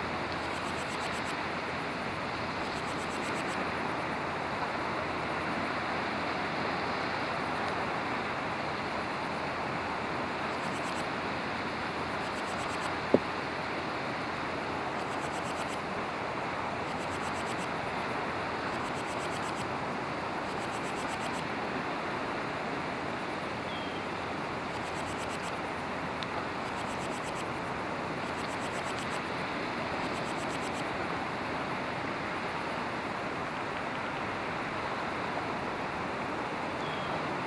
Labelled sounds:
Dunlin (Calidris alpina)